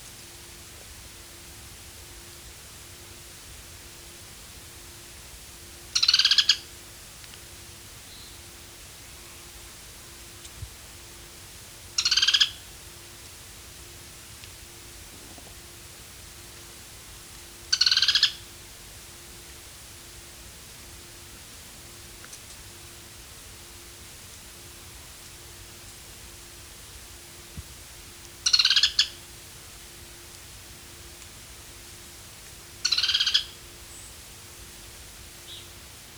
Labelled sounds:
Blackish-headed Spinetail (Synallaxis tithys)
- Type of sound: song